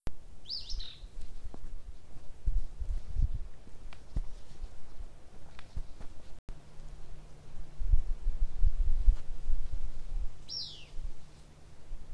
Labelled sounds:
Caribbean Elaenia (Elaenia martinica)
- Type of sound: call
- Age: adult
- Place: Bosque Estatal De Guánica, Puerto Rico
- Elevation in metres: 170
- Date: 2017-03-12 05:45